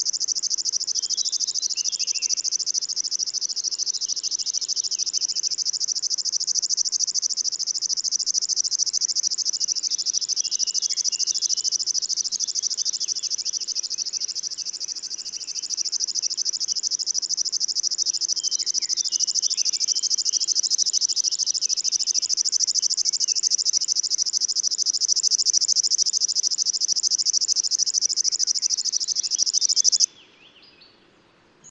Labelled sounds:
River Warbler (Locustella fluviatilis)
- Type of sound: song